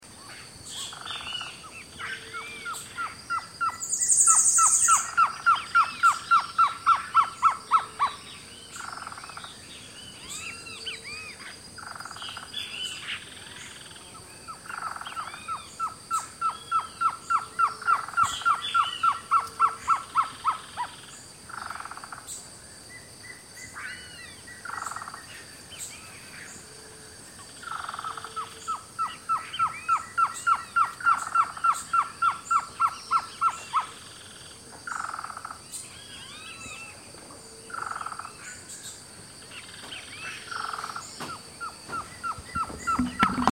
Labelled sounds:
Surucua Trogon (Trogon surrucura)
- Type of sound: song
- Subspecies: surrucura
- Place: Poço Preto trail, Iguaçu NP, Parana state, Brazil
- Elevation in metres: 220
- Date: 2008-07-15 11:39
- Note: Two males, as far as I could see